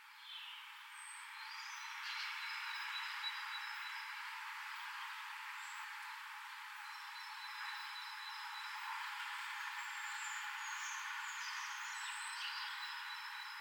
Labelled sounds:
Great Tit (Parus major)
- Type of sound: call